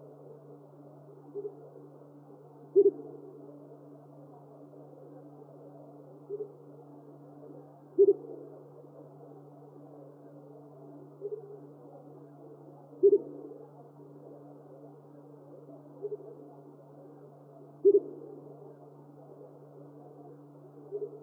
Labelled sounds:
Andean Motmot (Momotus aequatorialis)
- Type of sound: song